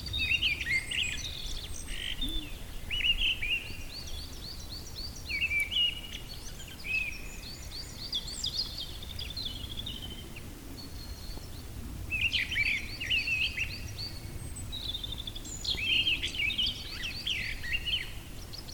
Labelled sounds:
Mistle Thrush (Turdus viscivorus)
- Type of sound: song